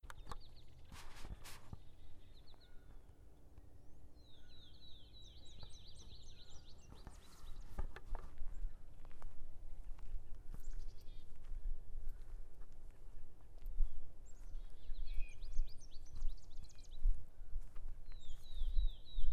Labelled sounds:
Field Sparrow (Spizella pusilla)
- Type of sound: song
- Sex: male
- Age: adult
- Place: Peterborough, Peterborough County, Ontario, Canada
- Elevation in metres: 220
- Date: 2020-04-27 08:00